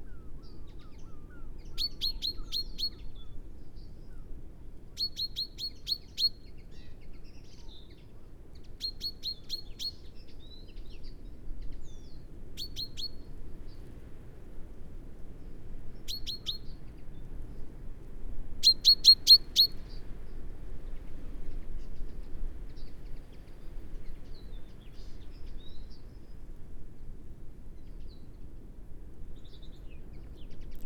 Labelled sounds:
Common Chaffinch (Fringilla coelebs)
- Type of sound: song